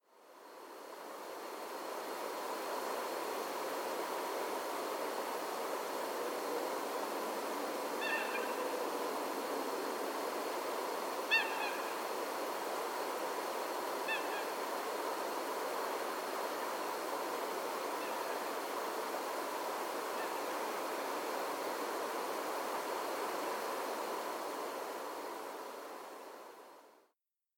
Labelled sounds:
Eurasian Coot (Fulica atra)
- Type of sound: nocturnal flight call
- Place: Stockholm, Stockholm Municipality, Stockholms län, Sweden
- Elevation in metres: 40
- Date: 2021-03-24 00:30